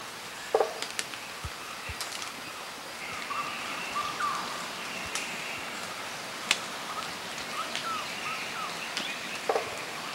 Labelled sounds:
Robust Woodpecker (Campephilus robustus)
- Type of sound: ID certainty 80%. (Archiv. tape 331 side B track 30 seq. A)
- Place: Intervales National Park, Sao Paulo, Brazil
- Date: 2004-08-06 07:30
- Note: ID certainty 80%. (Archiv. tape 331 side B track 30 seq. A)